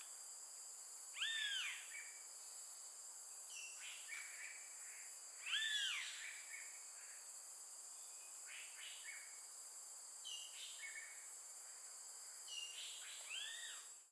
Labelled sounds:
Banded Broadbill (Eurylaimus javanicus)
- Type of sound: call